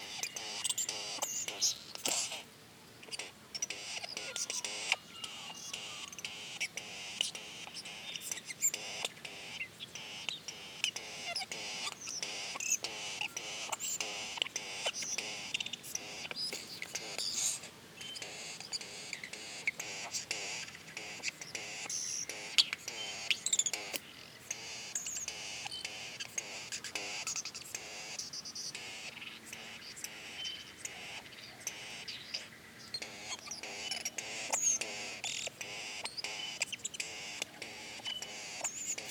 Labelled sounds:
Regent Bowerbird (Sericulus chrysocephalus)